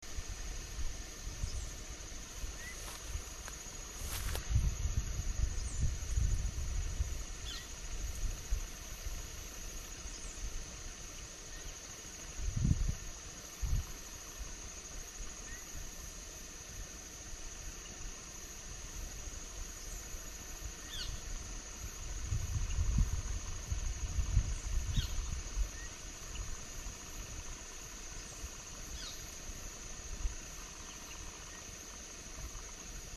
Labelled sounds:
White Monjita (Xolmis irupero)
- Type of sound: call
- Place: Laguna del Sauce, Maldonado, Uruguay
- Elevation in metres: 00
- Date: 2007-12-02 16:30
- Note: The weakest call I've ever heard from a bird